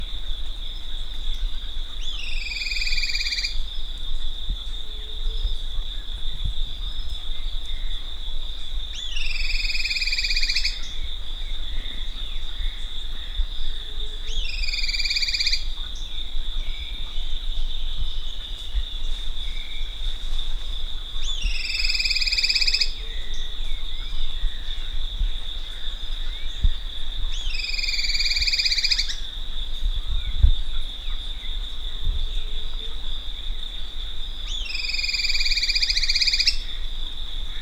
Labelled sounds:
White-throated Spadebill (Platyrinchus mystaceus)
- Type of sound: song
- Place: Bandeira, Minas Gerais, Brazil
- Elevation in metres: 400
- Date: 2016-09-19 05:30